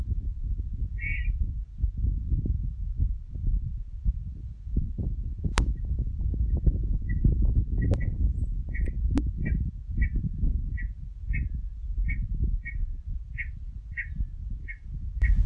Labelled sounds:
Scaled Quail (Callipepla squamata)
- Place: El Arco, Mina, Nuevo León, Mexico
- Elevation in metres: 750
- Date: 2022-07-20 10:30